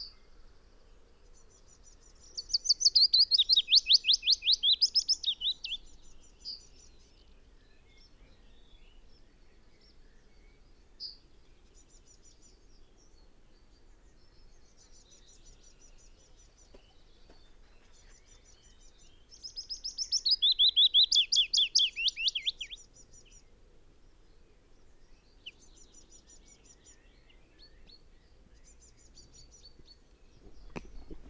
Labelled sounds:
Willow Warbler (Phylloscopus trochilus)
- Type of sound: song